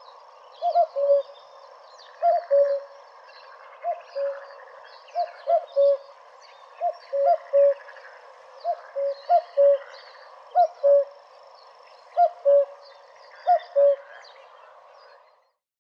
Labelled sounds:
Common Cuckoo (Cuculus canorus)